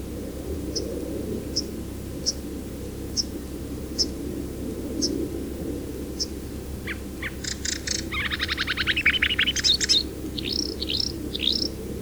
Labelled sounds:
Marsh Warbler (Acrocephalus palustris)